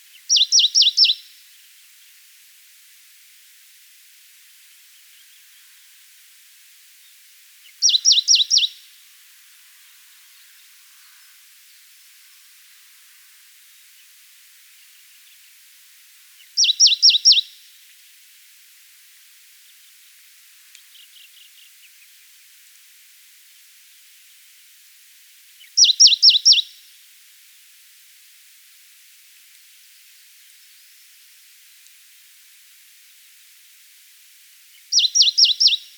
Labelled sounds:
Dusky Warbler (Phylloscopus fuscatus)
- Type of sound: song